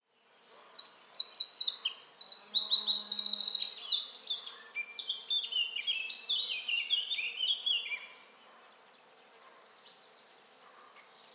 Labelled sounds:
Eurasian Wren (Troglodytes troglodytes)
- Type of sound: song
- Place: Roussayrolles, Tarn, Occitanie, France
- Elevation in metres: 480
- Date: 2020-06-21 08:30
- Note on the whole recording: Same bird as XC570723. High-pass filtered (500Hz, 6dB)